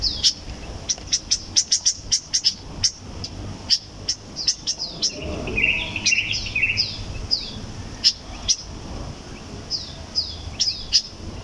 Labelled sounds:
Compact Weaver (Ploceus superciliosus)
- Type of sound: call, song
- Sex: male
- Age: adult
- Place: Gwarinpa Estate, Abuja, Federal Capital Territory, Nigeria
- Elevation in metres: 460
- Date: 2020-12-22 12:00